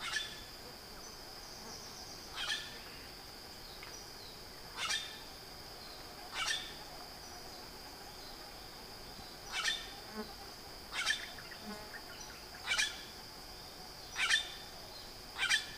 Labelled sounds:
Racket-tailed Treepie (Crypsirina temia)
- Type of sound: call
- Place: Sorng Rokavorn Community Forest, Oddar Meanchey Province, Cambodia
- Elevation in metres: 60
- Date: 2010-11-27 10:40
- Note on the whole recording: This is the second part of a longer recording... the first part of this recording is XC88908